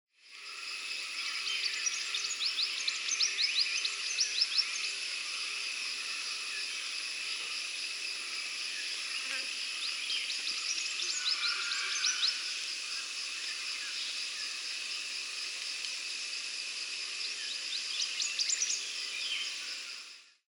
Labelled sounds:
Orange Minivet (Pericrocotus flammeus)